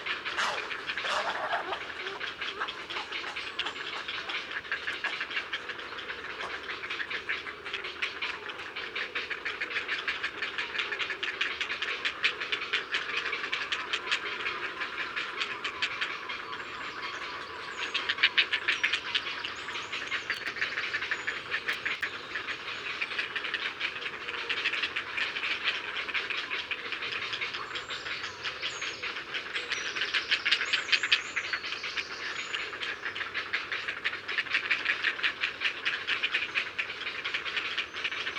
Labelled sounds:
Grey Heron (Ardea cinerea)
- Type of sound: call